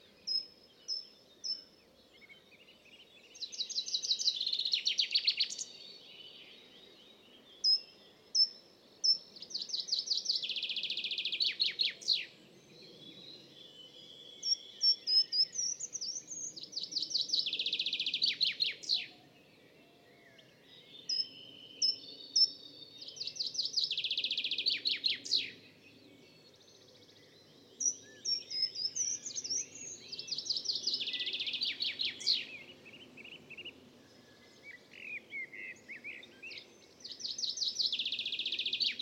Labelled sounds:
Common Chaffinch (Fringilla coelebs)
- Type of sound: song